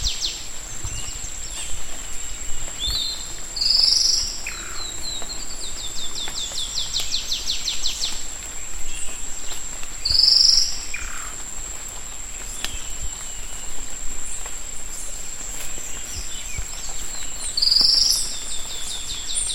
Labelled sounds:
Bay Wren (Cantorchilus nigricapillus)